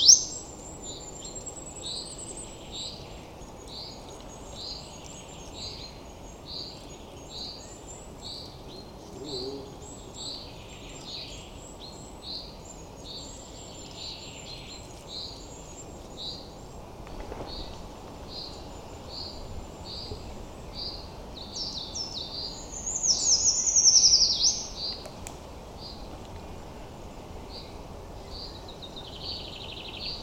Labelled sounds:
Eurasian Treecreeper (Certhia familiaris)
- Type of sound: song